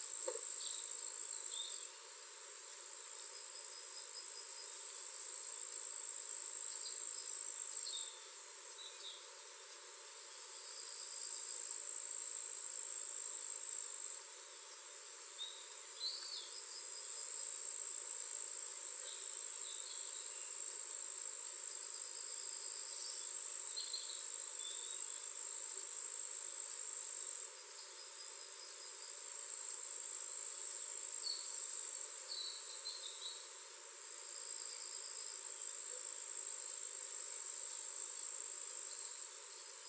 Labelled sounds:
European Robin (Erithacus rubecula)
- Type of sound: song